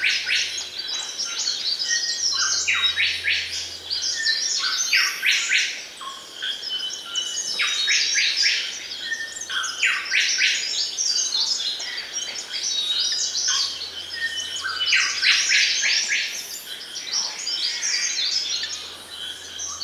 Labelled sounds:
Hooded Whistler (Pachycephala implicata)
- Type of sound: song